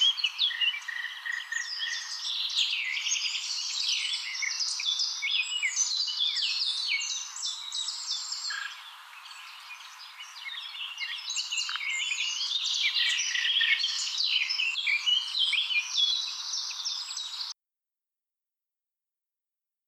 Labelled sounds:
Black Woodpecker (Dryocopus martius)
- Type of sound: flight call